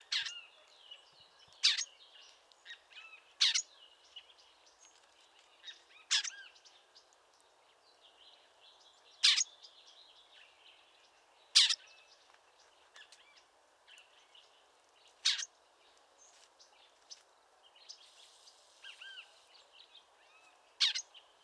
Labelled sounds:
White-throated Towhee (Melozone albicollis)
- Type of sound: call
- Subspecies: albicollis
- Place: San Pablo Etla, San Pablo Etla, Oaxaca, Mexico
- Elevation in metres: 1700
- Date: 2021-03-07 09:00